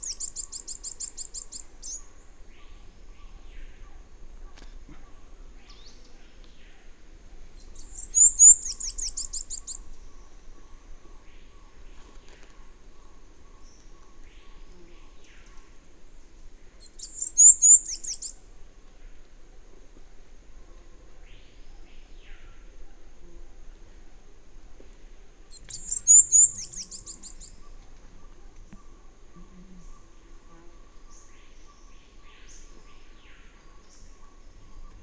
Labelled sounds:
Slate-colored Seedeater (Sporophila schistacea)
- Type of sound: song